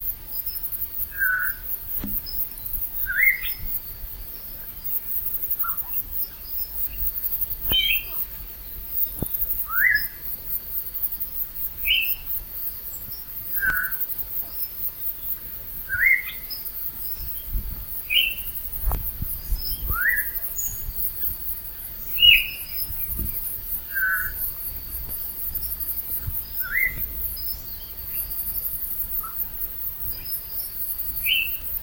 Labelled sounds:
Red-throated Alethe (Chamaetylas poliophrys)
- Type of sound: song
- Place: Nyungwe NP, Rwanda
- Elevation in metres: 2000
- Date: 2014-09-02 17:00